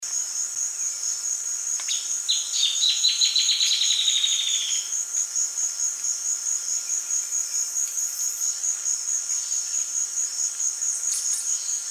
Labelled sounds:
Striated Antbird (Drymophila devillei)
- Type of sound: song
- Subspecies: subochracea
- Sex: male
- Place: Cristalino Jungle Lodge, MT, Brazil
- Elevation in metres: 260
- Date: 2003-11-30 15:13
- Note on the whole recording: terra firme forest edge with bamboo